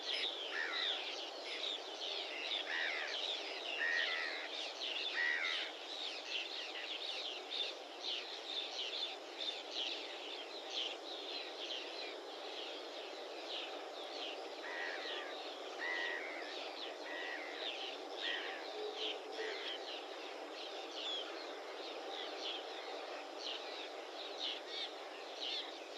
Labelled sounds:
Whiskered Tern (Chlidonias hybrida)